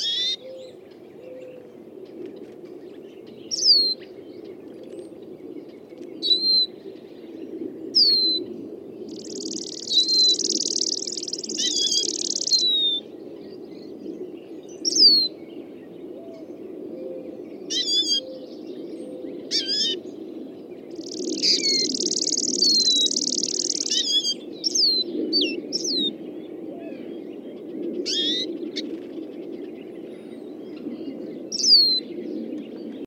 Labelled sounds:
Lesser Goldfinch (Spinus psaltria)
- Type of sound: song